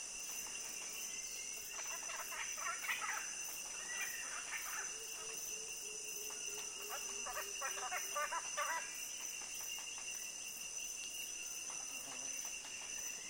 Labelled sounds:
Swamp Palm Bulbul (Thescelocichla leucopleura)
- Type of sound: song